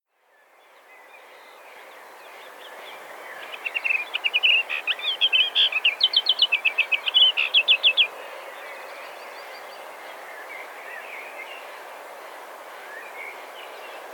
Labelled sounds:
Booted Warbler (Iduna caligata)
- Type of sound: song
- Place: Vuosaari, Helsinki, Uusimaa, Finland
- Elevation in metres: 20
- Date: 2020-06-15 02:30
- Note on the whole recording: Singing tirelessly through the night with mostly rather short verses of appr. 5''